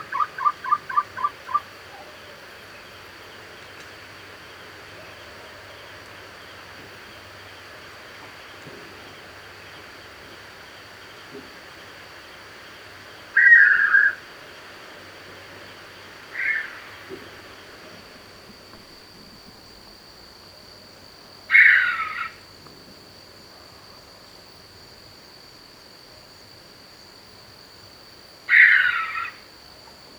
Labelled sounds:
Sri Lanka Frogmouth (Batrachostomus moniliger)
- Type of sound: call